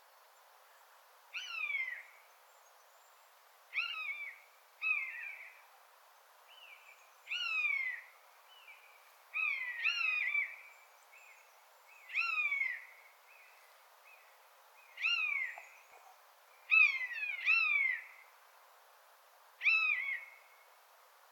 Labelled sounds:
Common Buzzard (Buteo buteo)
- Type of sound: call
- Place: Rottenbach, Lautertal (Oberfranken), Oberfranken, Bayern, Germany
- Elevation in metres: 440
- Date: 2024-02-24 11:00